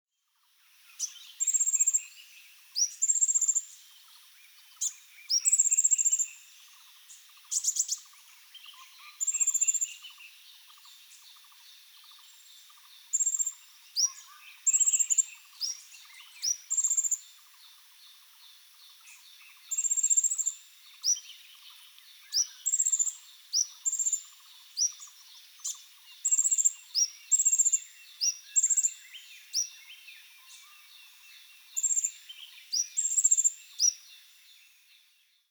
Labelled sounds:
Black-throated Sunbird (Aethopyga saturata)
- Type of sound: call, song
- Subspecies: petersi
- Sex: male
- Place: Muang Nan Highlands - Forest NW, Luang Prabang, Laos
- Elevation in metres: 1400
- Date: 2023-04-16 07:15